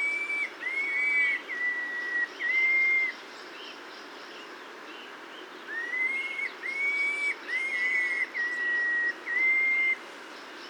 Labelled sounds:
Black-crowned Barwing (Actinodura sodangorum)
- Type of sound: song